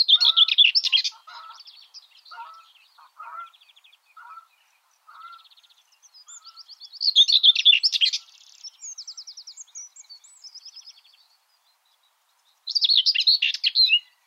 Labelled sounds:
Common Whitethroat (Curruca communis)
- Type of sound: song